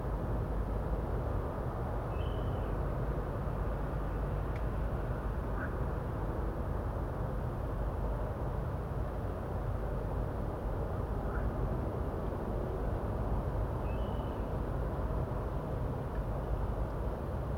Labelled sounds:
Water Rail (Rallus aquaticus)
- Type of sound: nocturnal flight call
- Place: Bodegraven, Bodegraven-Reeuwijk, Zuid-Holland, Netherlands
- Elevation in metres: 0
- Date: 2020-07-03 00:07